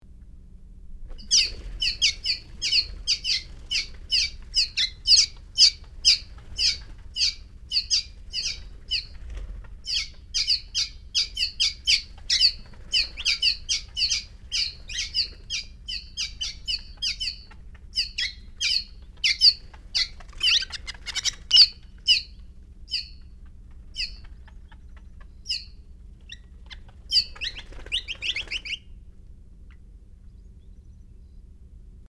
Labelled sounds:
Cave Swallow (Petrochelidon fulva)
- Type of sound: call
- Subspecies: pallida
- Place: Culberson County, Texas, United States
- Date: 2009-05-14 20:00